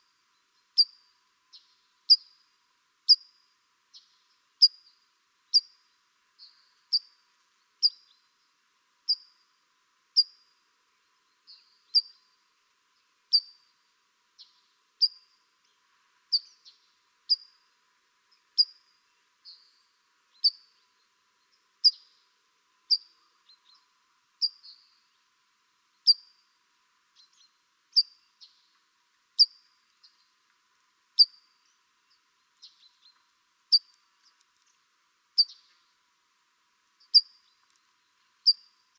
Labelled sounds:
Tree Pipit (Anthus trivialis)
- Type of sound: alarm call